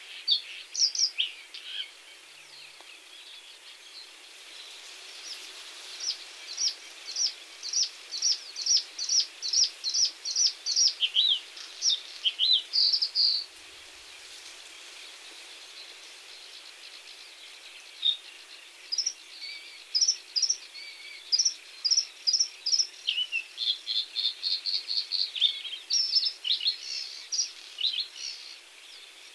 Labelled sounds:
Bluethroat (Luscinia svecica)
- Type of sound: song